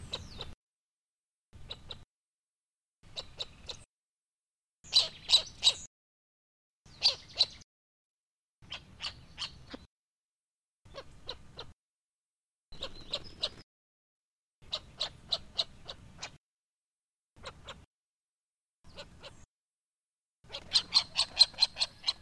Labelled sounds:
Northern Jacana (Jacana spinosa)
- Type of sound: call
- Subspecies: spinosa
- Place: Guarumal, Alanje, Provincia de Chiriquí, Panama
- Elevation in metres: 10
- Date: 2018-07-12 12:37
- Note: Twelve cuts from individual female. Responded to playback along with male (XC495607), sexed by larger size and shape when compared to male. Small wetland within agricultural field